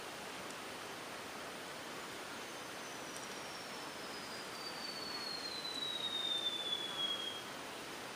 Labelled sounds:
Sharpbill (Oxyruncus cristatus)
- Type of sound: song
- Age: adult
- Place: Fazenda São Miguel, Itajá, Goiás, Brazil
- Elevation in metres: 550
- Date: 2023-10-20 12:15
- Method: in the hand